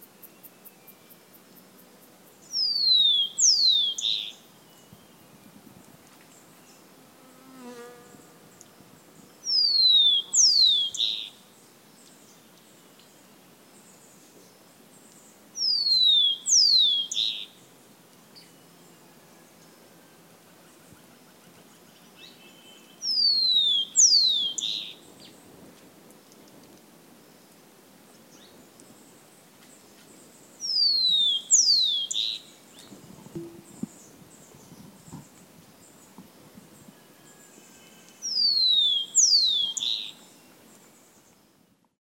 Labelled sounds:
Rufous-collared Sparrow (Zonotrichia capensis)
- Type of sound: song